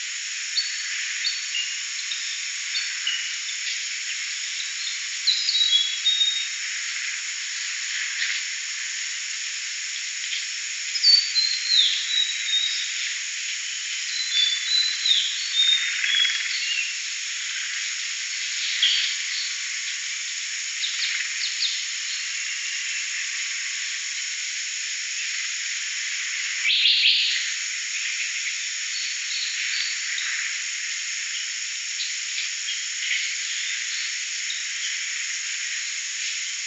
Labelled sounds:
Blue-rumped Parrot (Psittinus cyanurus)
- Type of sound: song
- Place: Chestnut Nature Park, Singapore
- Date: 2020-07-17 10:43